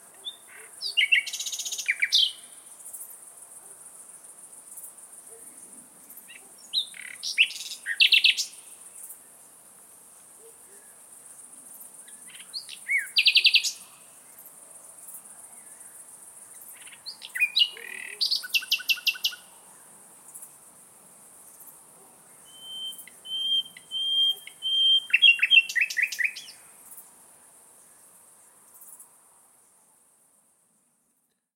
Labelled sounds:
Common Nightingale (Luscinia megarhynchos)
- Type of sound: song